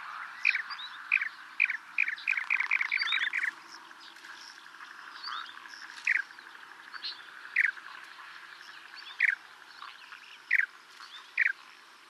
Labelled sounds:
Little Rush Warbler (Bradypterus baboecala)
- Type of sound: song